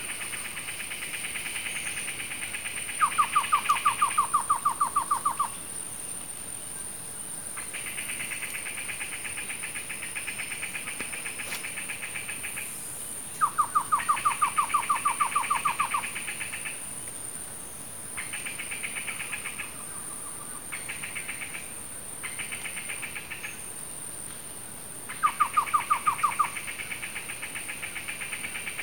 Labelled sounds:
Cocha Antshrike (Thamnophilus praecox)
- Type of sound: song
- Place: Laguna el peregrino, Caqueta, Colombia
- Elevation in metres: 160
- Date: 2018-12-17 13:35
- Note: A male responding to playback in a small Caño of Laguna Peregrinos, the female was close. The bank was dry so we were able to walk a little bit into the thick vegetation